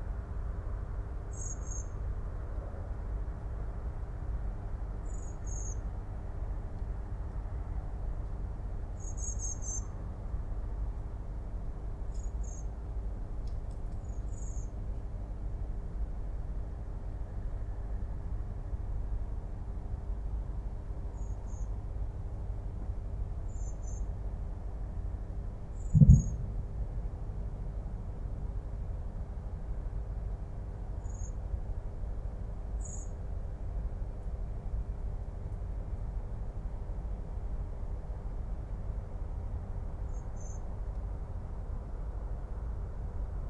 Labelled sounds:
Common Blackbird (Turdus merula)
- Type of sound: nocturnal flight call